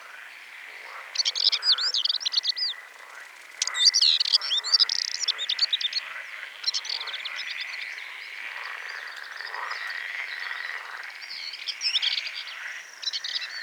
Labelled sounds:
Marmora's Warbler (Curruca sarda)
- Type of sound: flight call, song
- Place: Ersa, Haute-Corse, Corsica, France
- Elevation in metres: 0
- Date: 2019-04-14 07:00